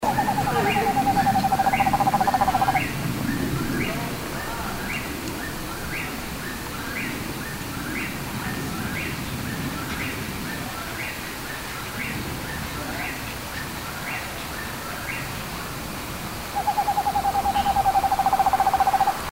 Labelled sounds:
Eastern Screech Owl (Megascops asio)
- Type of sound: call
- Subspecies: asio
- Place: Foothills Parkway, Walland, Tennessee, United States
- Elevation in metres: 1000
- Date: 2012-05-05